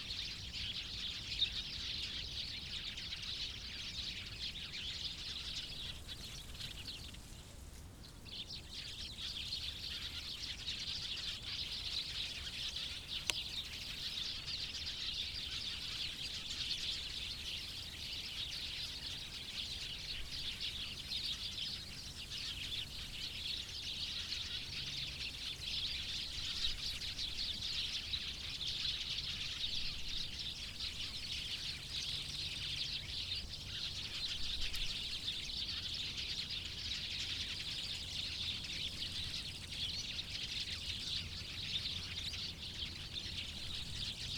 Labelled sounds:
Eurasian Tree Sparrow (Passer montanus)
- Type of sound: call